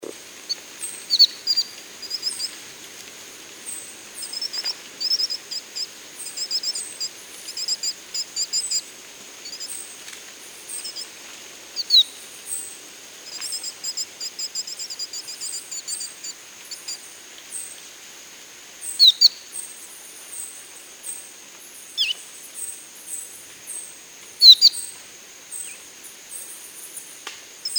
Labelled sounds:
Red-billed Pied Tanager (Lamprospiza melanoleuca)
- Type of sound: call, song
- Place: Humaitá, AM. Sítio Boa Fé, Brazil
- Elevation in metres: 60
- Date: 2003-03-25 15:03
- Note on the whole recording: terra firme forest - natural calls by two birds 25 m up in a dead tree